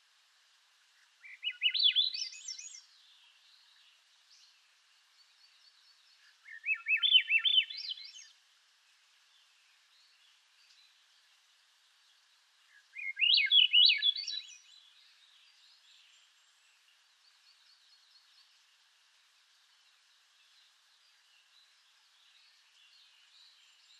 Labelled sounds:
Swainson's Thrush (Catharus ustulatus)
- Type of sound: song